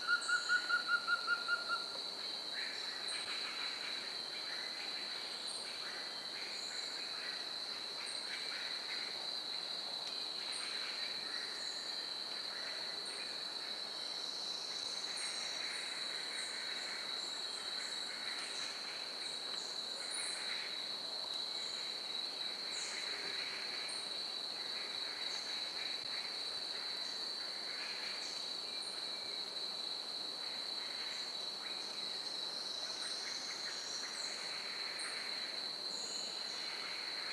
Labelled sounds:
Schwartz's Antthrush (Chamaeza turdina)
- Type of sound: song